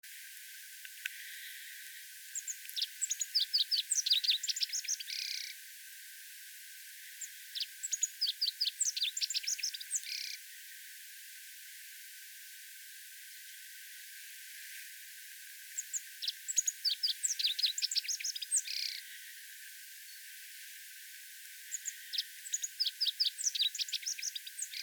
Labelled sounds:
Rock Bunting (Emberiza cia)
- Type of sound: song
- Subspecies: par
- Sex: male
- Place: Zhabagly, Tulkibas, South Kazakhstan, Kazakhstan
- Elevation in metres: 1900
- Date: 2014-05-14 04:30